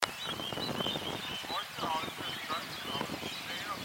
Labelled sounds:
Chestnut Munia (Lonchura atricapilla)
- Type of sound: call, flight call
- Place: Kaneohe, Honolulu County, Hawaii, United States
- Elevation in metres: 0
- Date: 2014-12-21 14:30